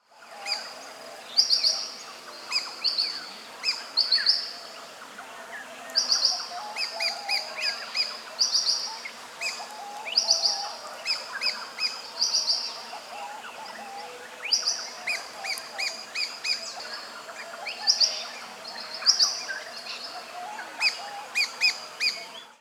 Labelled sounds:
White-throated Honeyeater (Melithreptus albogularis)
- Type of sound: call, song
- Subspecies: albogularis
- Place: Twelve Mile Lagoon, Lakefield National Park, Queensland, Australia
- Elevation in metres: 50
- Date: 2018-09-02 07:00